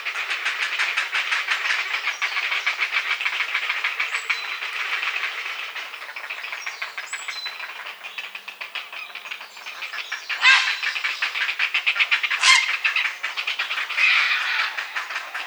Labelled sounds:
Grey Heron (Ardea cinerea)